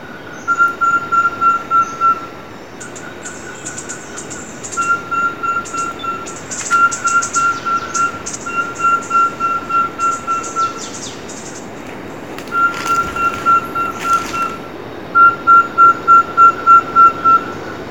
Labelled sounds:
Central American Pygmy Owl (Glaucidium griseiceps)
- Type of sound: call
- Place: Bijagua, Provincia de Alajuela, Costa Rica
- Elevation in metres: 900
- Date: 2017-03-19 08:30